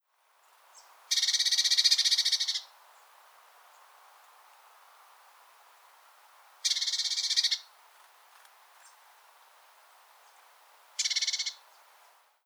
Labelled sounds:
Eurasian Blue Tit (Cyanistes caeruleus)
- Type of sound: call
- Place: Järveküla, Tarvastu Parish, Viljandi County, Estonia
- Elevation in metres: 0
- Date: 2020-12-31 13:30
- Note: Zerr-calls. HPF, NR, intervals shortened